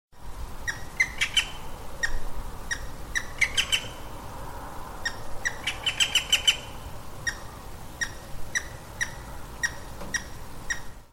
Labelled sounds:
Grey-headed Woodpecker (Picus canus)
- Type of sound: alarm call
- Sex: male
- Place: Konnunsuo, Lappeenranta, South Karelia, Finland
- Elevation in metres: 50
- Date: 2012-09-15